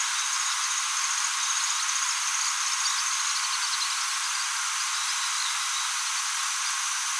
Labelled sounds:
Scarce Swift (Schoutedenapus myoptilus)
- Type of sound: call
- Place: Ukami Forest, Udzungwa Mts, Iringa Region, Tanzania
- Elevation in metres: 1400
- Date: 2002-12-28